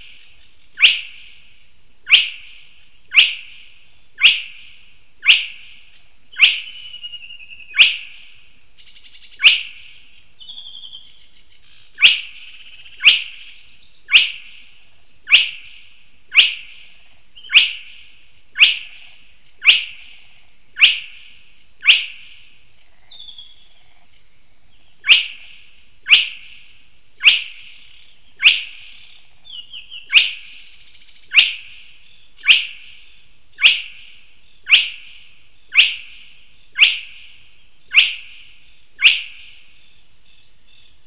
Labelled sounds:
Spotted Crake (Porzana porzana)
- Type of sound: song